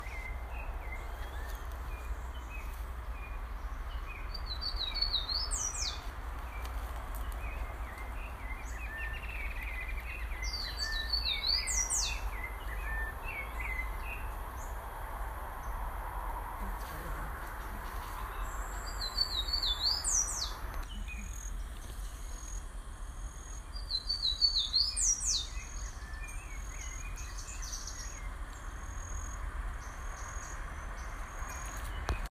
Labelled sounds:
Golden-crowned Warbler (Basileuterus culicivorus)
- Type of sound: song
- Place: Puerto Iguazú, Iguazú, Misiónes, Argentina
- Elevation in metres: 240
- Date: 2016-10-14 12:20